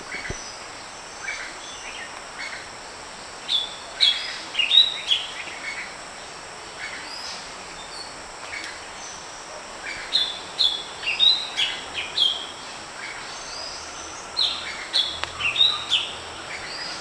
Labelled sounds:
Golden-fronted Leafbird (Chloropsis aurifrons)
- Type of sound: song
- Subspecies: insularis
- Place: Kitulgala, Kegalle, Sabaragamuwa Province, Sri Lanka
- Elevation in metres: 80
- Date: 2016-12-02 07:00